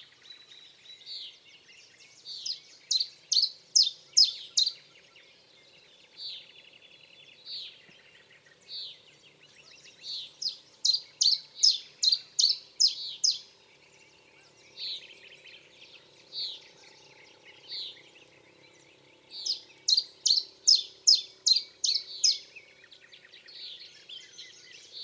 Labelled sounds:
Common Chiffchaff (Phylloscopus collybita)
- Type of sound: song